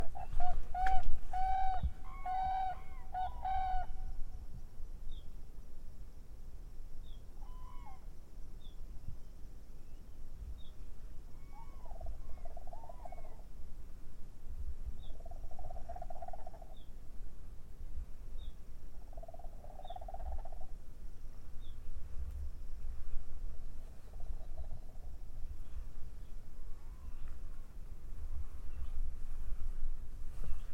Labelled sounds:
Common Crane (Grus grus)
- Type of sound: call
- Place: Barwik, Biebrza NP, Gmina Trzcianne (near Budy), moniecki, podlaskie, Poland
- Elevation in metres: 100
- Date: 2018-06-22 21:30